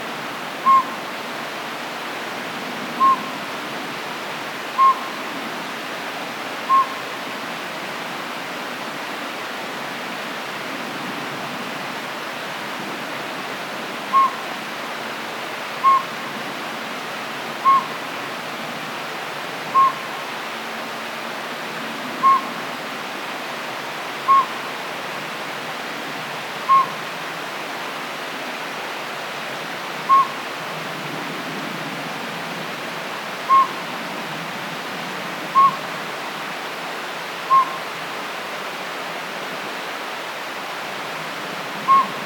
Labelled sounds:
Northern Pygmy Owl (Glaucidium californicum)